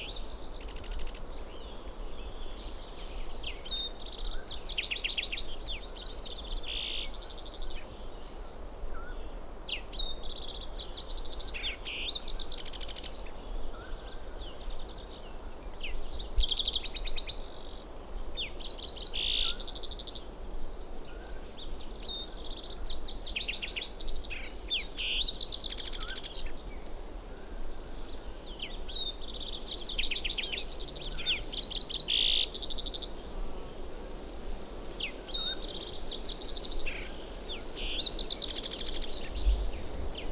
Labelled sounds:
Green-tailed Towhee (Pipilo chlorurus)
- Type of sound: song